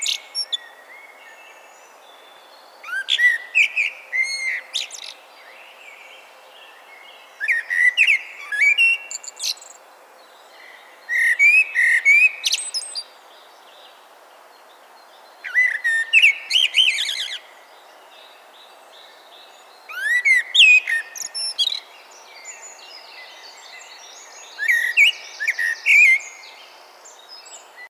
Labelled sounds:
Common Blackbird (Turdus merula)